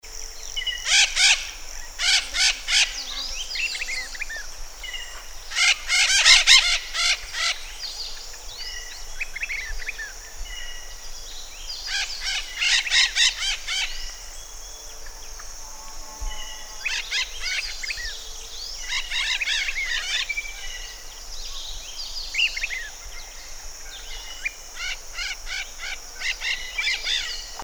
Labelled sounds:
Red-shouldered Macaw (Diopsittaca nobilis)
- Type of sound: canto de voo
- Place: Área 6 - Consultoria Terracal, Guadalupe-PI, Piauí, Brazil
- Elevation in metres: 155
- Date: 2015-03-18 06:10
- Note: remarks:4 Indivíduos; habitat:Cerrado/Caatinga; recorder:Sony PCM-M10; microphone:Sennheiser ME-066; volume setting:5.; weather:Nublado